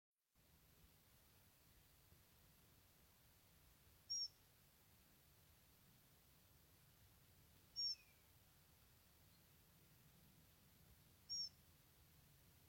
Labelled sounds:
Dunnock (Prunella modularis)
- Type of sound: call
- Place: Caçarelhos, Vimioso, Bragança, Portugal
- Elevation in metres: 750
- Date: 2019-02-03 17:00